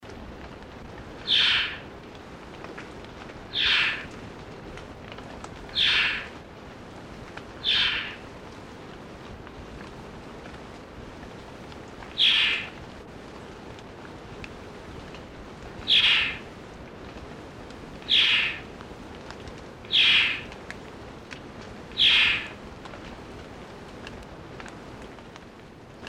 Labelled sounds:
Turquoise Jay (Cyanolyca turcosa)
- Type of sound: call
- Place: Zamora-Chinchipe: Quebrada Honda, Ecuador
- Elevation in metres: 2500
- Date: 1998-01-21